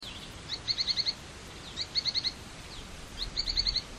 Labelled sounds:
Spix's Spinetail (Synallaxis spixi)
- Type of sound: song
- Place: Brazil Banhado do Maçarico region, Rio Grande, Rio Grande do Sul, Brazil
- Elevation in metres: 3
- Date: 2011-10-11 07:00